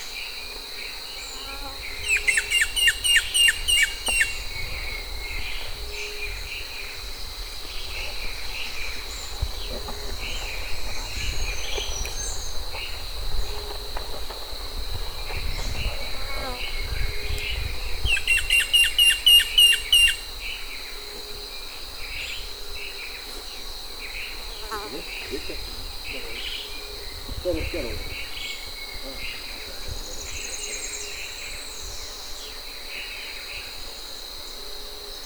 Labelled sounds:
Yellow-browed Woodpecker (Piculus aurulentus)
- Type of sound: song